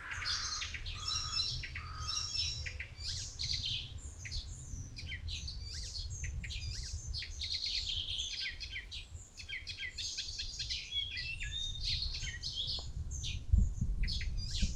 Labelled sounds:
Icterine Warbler (Hippolais icterina)
- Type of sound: song